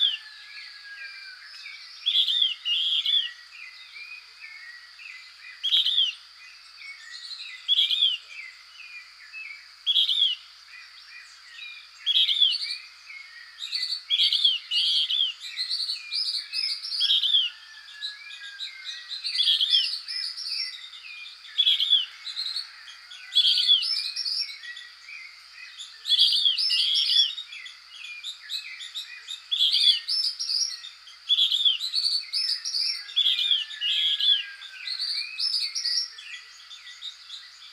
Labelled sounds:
Yellow-bellied Elaenia (Elaenia flavogaster)
- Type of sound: song